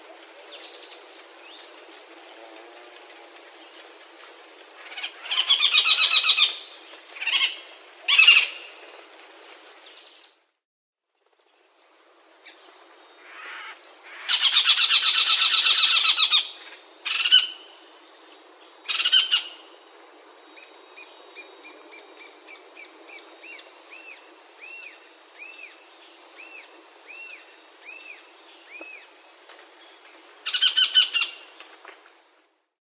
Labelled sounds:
Yellow-tufted Woodpecker (Melanerpes cruentatus)
- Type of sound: alarm call